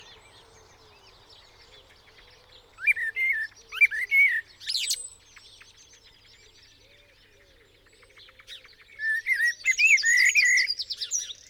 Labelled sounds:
Common Blackbird (Turdus merula)
- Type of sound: song
- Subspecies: merula
- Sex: male
- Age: adult
- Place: Ryedale District, (near Helperthorpe), North Yorkshire, England, United Kingdom
- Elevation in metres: 80
- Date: 2021-05-15 06:51
- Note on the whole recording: Blackbird song ... dpa 4060s clipped to twigs to Zoom H5 ... extended unattended recording ... time edited ... background noise